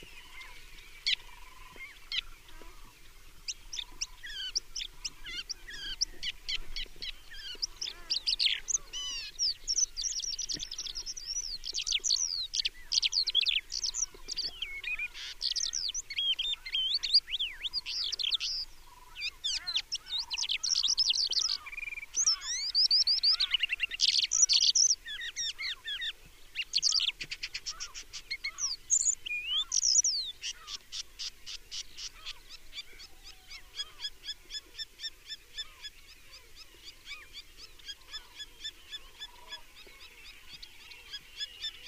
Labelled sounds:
Black Lark (Melanocorypha yeltoniensis)
- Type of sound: song